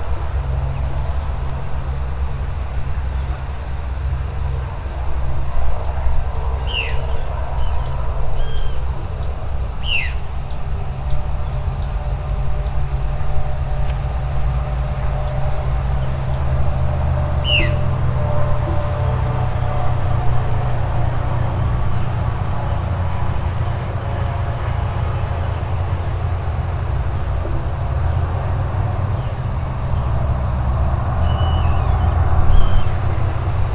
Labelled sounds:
Violaceous Jay (Cyanocorax violaceus)
- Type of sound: song